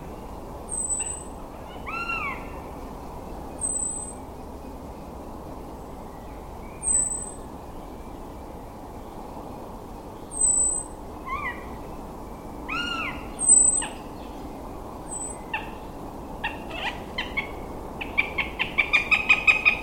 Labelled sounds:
Northern Goshawk (Accipiter gentilis)
- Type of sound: call